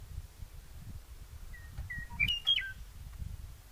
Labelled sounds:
Western Meadowlark (Sturnella neglecta)
- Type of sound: song
- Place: Riga Township (near Ottawa Lake), Lenawee County, Michigan, United States
- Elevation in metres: 220
- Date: 2016-07-21 10:00